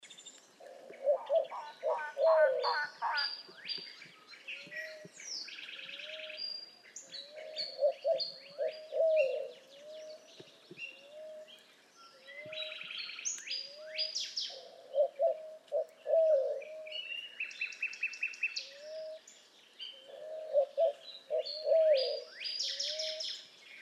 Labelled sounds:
Elegant Trogon (Trogon elegans)
- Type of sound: song
- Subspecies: canescens
- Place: Arroyo Uvalama, Álamos, Sonora, Mexico
- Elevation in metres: 400
- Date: 2018-07-19 06:27